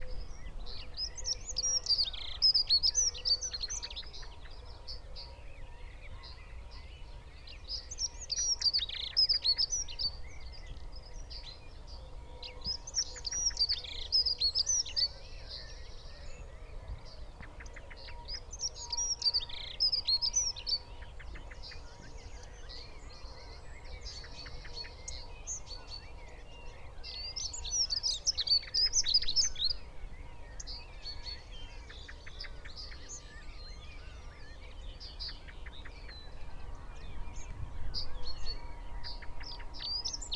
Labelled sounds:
Dunnock (Prunella modularis)
- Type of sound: song
- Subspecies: modularis
- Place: Ryedale District (near Helperthorpe), North Yorkshire, England, United Kingdom
- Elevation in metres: 90
- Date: 2020-04-10 06:35